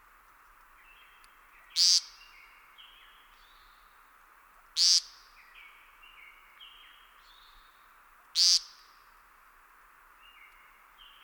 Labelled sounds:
American Woodcock (Scolopax minor)
- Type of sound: peent
- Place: Baie Sainte Marguerite, Saguenay, Quebec, Canada
- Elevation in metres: 30
- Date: 2007-05-23 20:52
- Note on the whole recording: Calling while perched on the ground; after playback